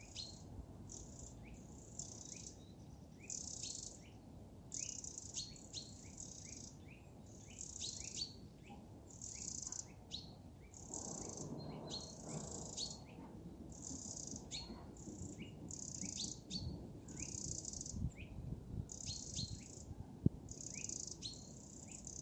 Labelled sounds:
Eurasian Wren (Troglodytes troglodytes)
- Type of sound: alarm call